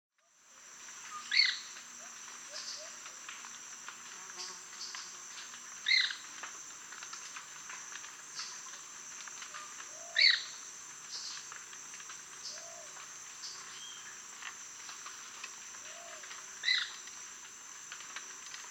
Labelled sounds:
White-bearded Manakin (Manacus manacus)
- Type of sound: call
- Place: Colakreek, Para, Suriname
- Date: 2014-03-21 16:00